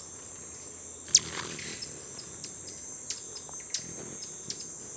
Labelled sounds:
Gould's Jewelfront (Heliodoxa aurescens)
- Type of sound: flight call
- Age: adult
- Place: Cordillera Escalera, Koepcke's Hermit feeding station, San Martin, Peru
- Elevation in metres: 750
- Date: 2022-11-07 14:00